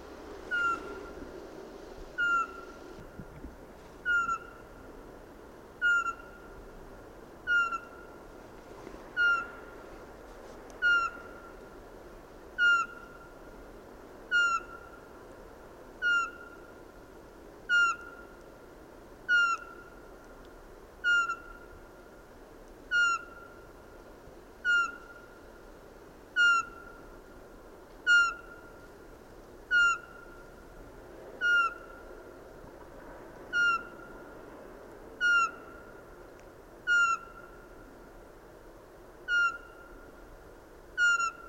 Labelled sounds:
Eurasian Pygmy Owl (Glaucidium passerinum)
- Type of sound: song